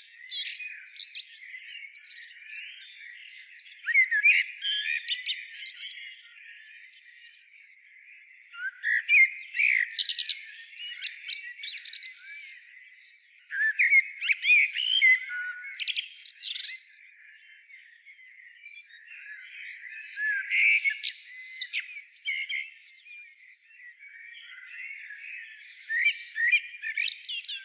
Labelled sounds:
Common Blackbird (Turdus merula)
- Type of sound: song